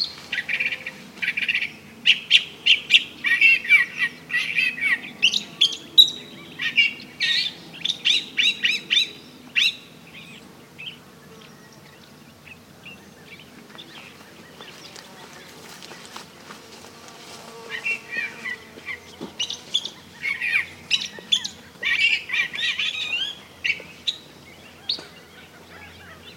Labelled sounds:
California Thrasher (Toxostoma redivivum)
- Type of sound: song